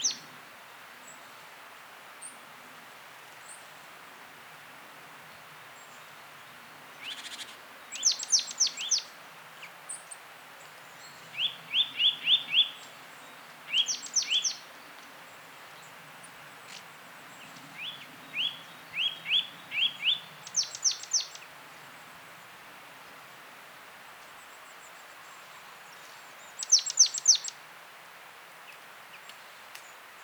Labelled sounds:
Great Tit (Parus major)
- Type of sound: alarm call